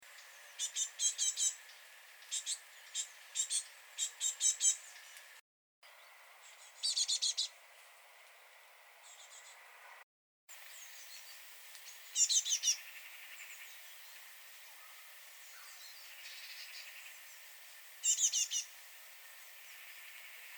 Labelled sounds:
Great Tit (Parus major)
- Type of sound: call
- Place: Mława (near Mlawa), Mława County, Masovian Voivodeship, Poland
- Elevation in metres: 140
- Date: 2013-08-04 11:00